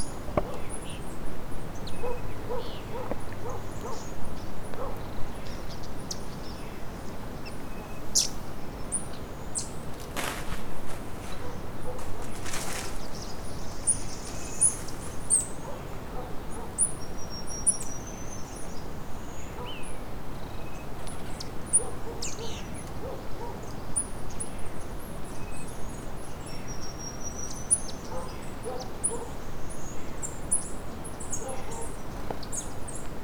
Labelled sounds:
Blue-and-black Tanager (Tangara vassorii)
- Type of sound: call